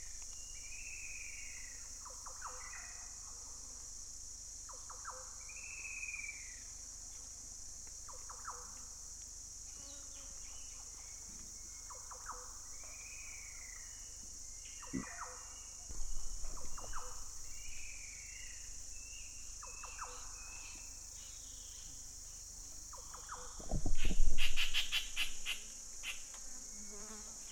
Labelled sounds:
Yellow-billed Kingfisher (Syma torotoro)
- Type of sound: call
- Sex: female
- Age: adult
- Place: Portland Roads Rd Queensland, Australia
- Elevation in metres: 0
- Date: 2021-01-21 16:30
- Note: Female driving at nest with food